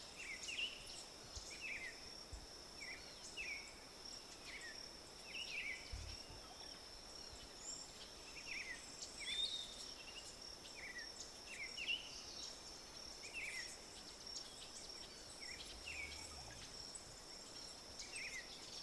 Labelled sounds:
Clay-colored Thrush (Turdus grayi)
- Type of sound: song
- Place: TCU Research Station, Costa Rica
- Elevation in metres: 700
- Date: 2011-03-15 06:30
- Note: forest edge, unseen